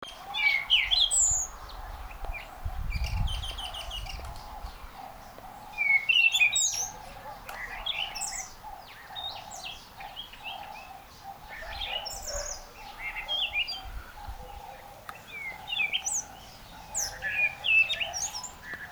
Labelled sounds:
Cape Robin-Chat (Cossypha caffra)
- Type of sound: call
- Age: adult
- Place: Fleurdal, Bloemfontein, Free State, South Africa
- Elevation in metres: 1400
- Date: 2020-04-22 17:30